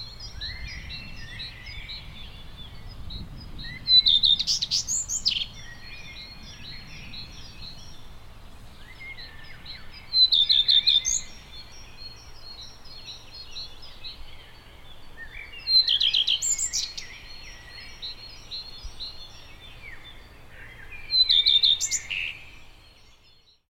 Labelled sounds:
Common Redstart (Phoenicurus phoenicurus)
- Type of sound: song